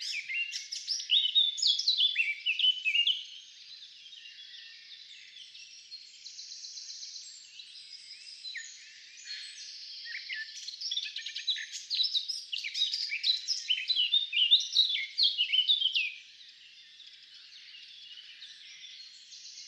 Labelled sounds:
Eurasian Blackcap (Sylvia atricapilla)
- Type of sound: song